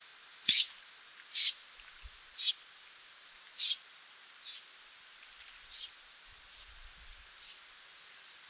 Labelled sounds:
Common Snipe (Gallinago gallinago)
- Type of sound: flight call
- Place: Ashton Keynes, Wiltshire, England, United Kingdom
- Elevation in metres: 80
- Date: 2014-09-06 11:30